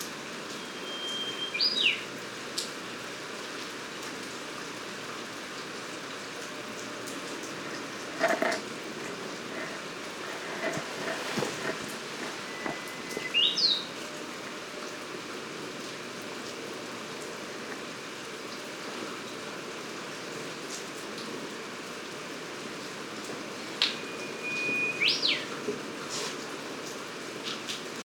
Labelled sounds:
Brown-flanked Bush Warbler (Horornis fortipes)
- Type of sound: song
- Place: Dongyin Lighthouse, Taiwan
- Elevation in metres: 70
- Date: 2021-04-15 07:30